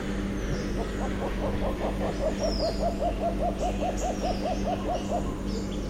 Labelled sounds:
Seychelles Blue Pigeon (Alectroenas pulcherrimus)
- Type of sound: song
- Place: La Digue, La Digue, Seychelles
- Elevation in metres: 20
- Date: 2017-10-26 08:30